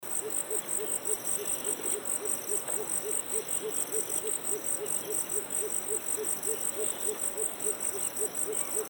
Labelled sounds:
Speckled Pigeon (Columba guinea)
- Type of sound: call
- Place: Wassadougou, Tambacounda, Tambacounda, Senegal
- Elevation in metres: 20
- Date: 2017-11-17 13:30
- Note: Trying to ID the regular dove-like call. I'm sure it's somthing easy but I can't quite put my finger on it